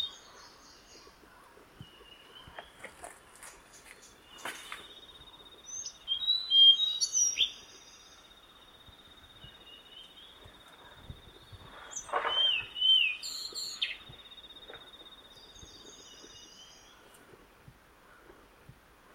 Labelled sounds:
Large Blue Flycatcher (Cyornis magnirostris)
- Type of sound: song